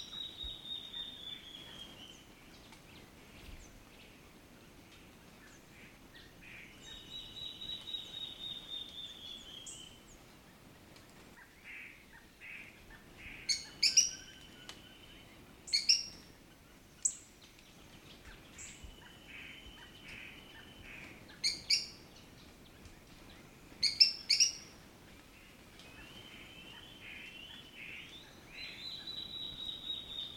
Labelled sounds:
White-bellied Tody-Tyrant (Hemitriccus griseipectus)
- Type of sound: song